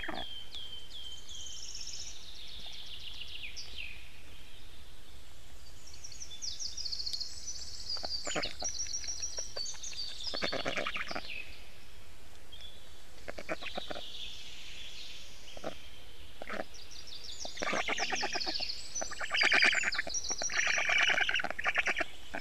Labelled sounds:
Black Stork (Ciconia nigra)